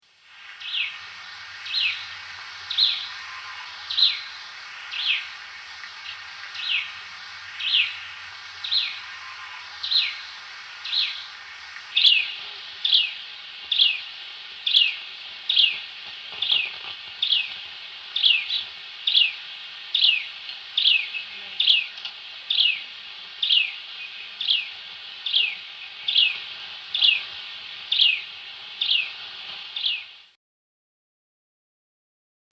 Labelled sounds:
Jungle Prinia (Prinia sylvatica)
- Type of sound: call?
- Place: Uda Walawe, Sri Lanka